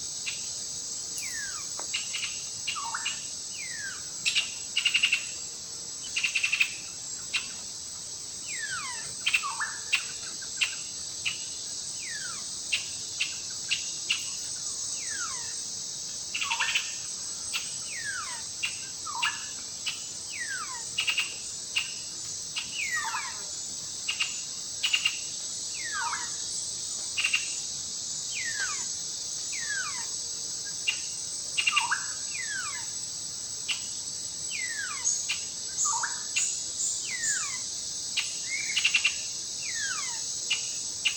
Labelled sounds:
Fasciated Antshrike (Cymbilaimus lineatus)